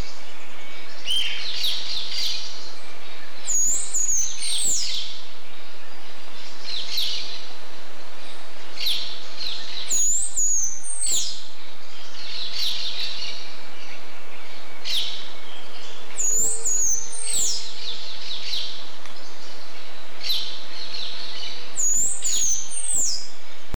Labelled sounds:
Half-collared Sparrow (Arremon semitorquatus)
- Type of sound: song